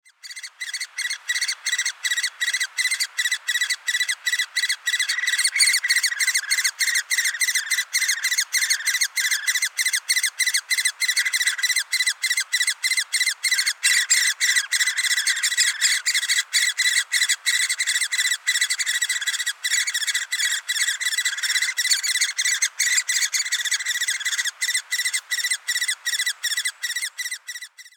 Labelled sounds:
Great Spotted Woodpecker (Dendrocopos major)
- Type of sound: begging call
- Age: nestling
- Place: Gmina Iłowo-Osada (near Iłowo-Osada), Działdowo County, Warmian-Masurian Voivodeship, Poland
- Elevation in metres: 160
- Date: 2014-05-23 10:00